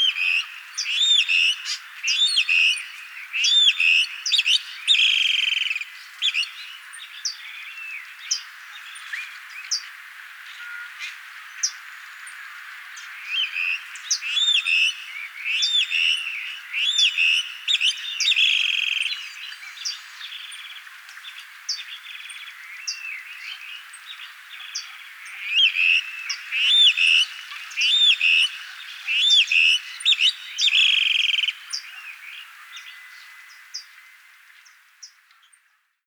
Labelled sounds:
Plumbeous Rail (Pardirallus sanguinolentus)